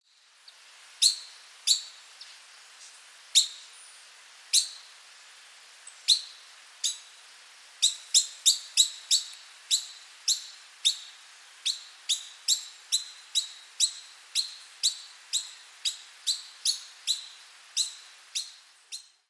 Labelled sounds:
Melodious Blackbird (Dives dives)
- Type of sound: alarm call
- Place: Sevegre Lodge, San Gerardo de Dota, Costa Rica
- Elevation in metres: 2200
- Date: 2019-07-17 06:30